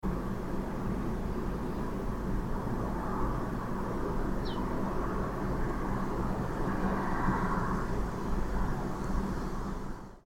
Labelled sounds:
Lapland Longspur (Calcarius lapponicus)
- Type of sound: nocturnal flight call
- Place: Pihlajamäki, Helsinki, Uusimaa, Finland
- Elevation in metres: 40
- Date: 2023-09-07 00:13
- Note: The sound is a bit "distorted", but the sonogram is OK. Typically two-pronged lower part